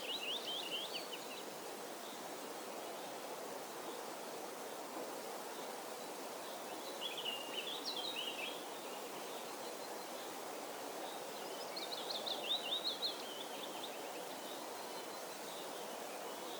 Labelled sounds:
Eurasian Blackcap (Sylvia atricapilla)